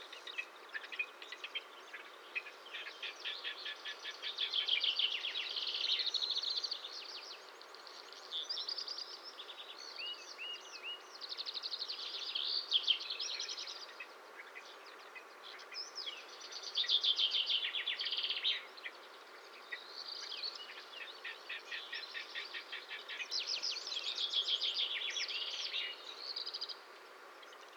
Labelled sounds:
Rock Partridge (Alectoris graeca)
- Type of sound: call, song
- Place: Le Reposoir, Haute-Savoie, Auvergne-Rhône-Alpes, France
- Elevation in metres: 1900
- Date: 2020-06-11 07:00